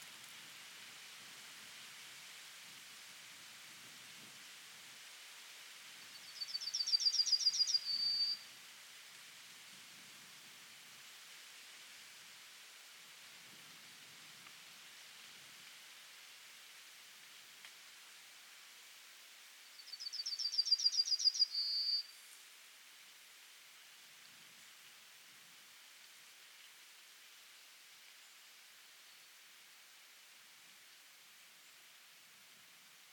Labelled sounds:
Yellowhammer (Emberiza citrinella)
- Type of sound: song